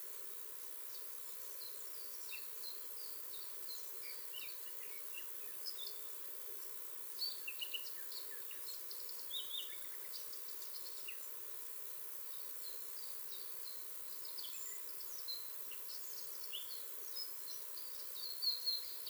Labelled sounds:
Eurasian Blackcap (Sylvia atricapilla)
- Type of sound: song